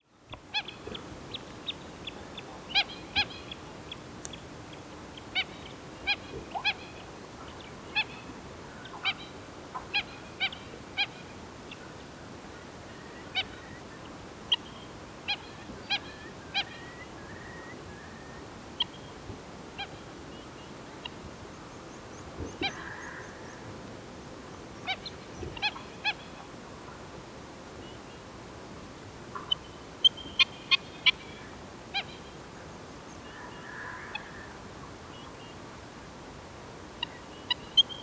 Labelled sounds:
Black-winged Stilt (Himantopus himantopus)
- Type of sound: alarm call, call
- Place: Salinas da Ribeira do Almargem, Tavira, Faro, Portugal
- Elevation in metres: 0
- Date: 2021-01-12 17:31